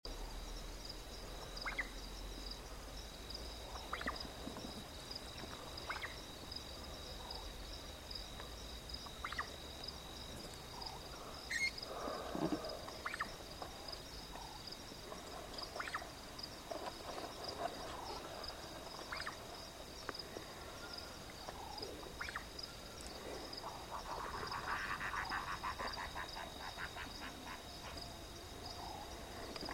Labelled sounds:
Lichtenstein's Sandgrouse (Pterocles lichtensteinii)
- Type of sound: alarm call, flight call
- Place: Sheq River, near Hadibo, Socotra, Yemen
- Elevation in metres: 20
- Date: 2014-01-02 18:30
- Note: Calling as they flew over in the dark along the wad, two calls here, the musical one and the harsher guttural call at the end